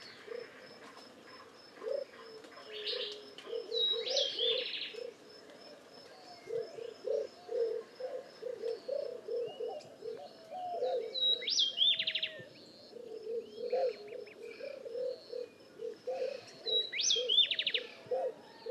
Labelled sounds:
Russet-crowned Motmot (Momotus mexicanus)